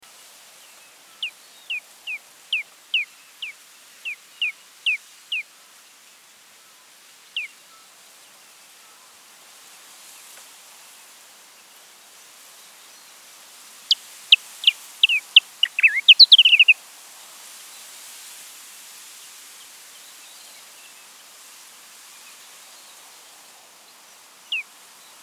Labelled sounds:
Moustached Grass Warbler (Melocichla mentalis)
- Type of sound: call, song
- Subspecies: orientalis
- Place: Arusha National Park, Small Momela Lake, Arumeru, Arusha Region, Tanzania
- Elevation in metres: 1400
- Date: 2017-11-09 09:00